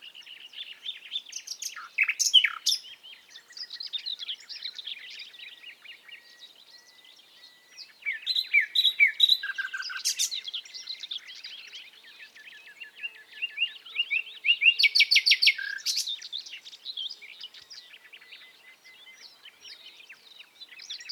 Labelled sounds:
Common Nightingale (Luscinia megarhynchos)
- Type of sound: song